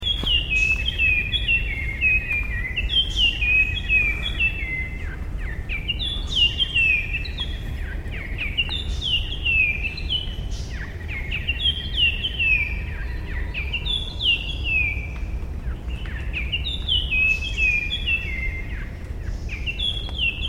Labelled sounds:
Puff-throated Babbler (Pellorneum ruficeps)
- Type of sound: call
- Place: Dehradun, Dehradun, Uttarakhand, India
- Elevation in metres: 600
- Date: 2013-03-09 08:00